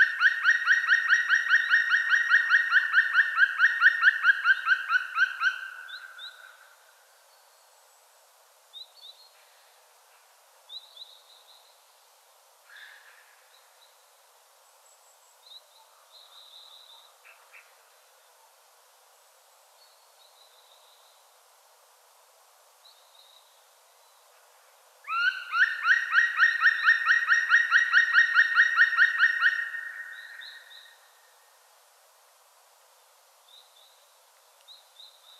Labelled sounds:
Black Woodpecker (Dryocopus martius)
- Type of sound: call